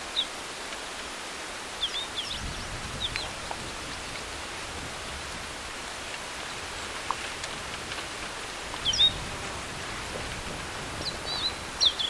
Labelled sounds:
Sulawesi Myzomela (Myzomela chloroptera)